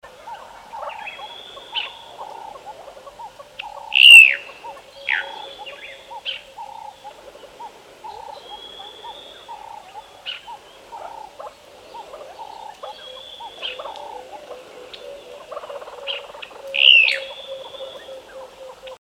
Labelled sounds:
Chinspot Batis (Batis molitor)
- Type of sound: call
- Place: Hoedspruit, South Africa
- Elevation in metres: 550
- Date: 2020-04-14 07:30
- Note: Probably a territorial aggression call